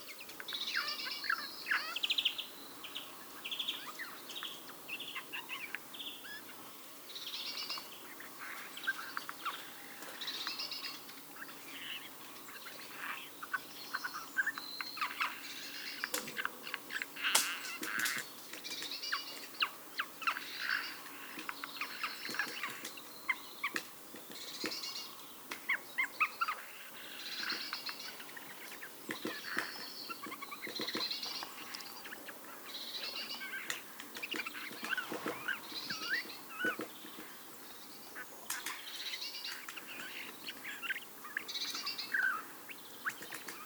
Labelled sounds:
Eurasian Jay (Garrulus glandarius)
- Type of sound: song